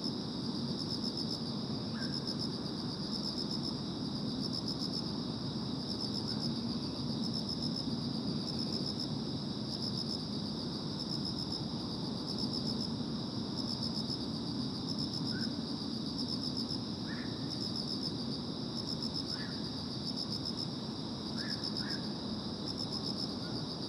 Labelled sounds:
Black-crowned Night Heron (Nycticorax nycticorax)